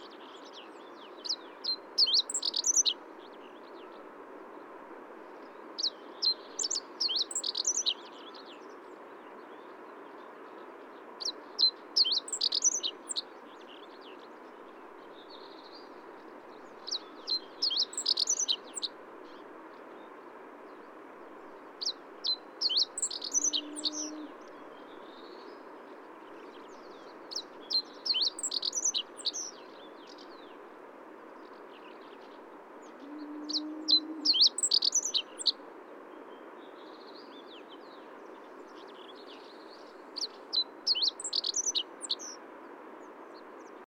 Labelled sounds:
Godlewski's Bunting (Emberiza godlewskii)